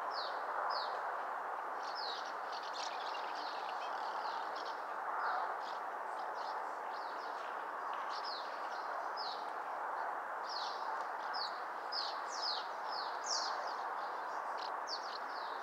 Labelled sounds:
Common House Martin (Delichon urbicum)
- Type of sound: flight call